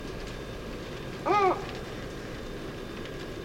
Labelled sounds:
Yellow-legged Gull (Larus michahellis)
- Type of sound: nocturnal flight call
- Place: Plaça Vila VNG - Catalunya, Spain
- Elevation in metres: 20
- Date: 2021-04-26 04:21
- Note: Perhaps a gull